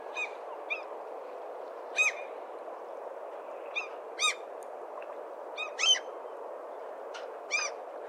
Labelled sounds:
Common Gull (Larus canus)
- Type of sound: flight call
- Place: Fram Centre, Tromsø, Troms, Norway
- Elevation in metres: 0
- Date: 2018-04-23 13:00
- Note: Zoom H5 EM-172 mic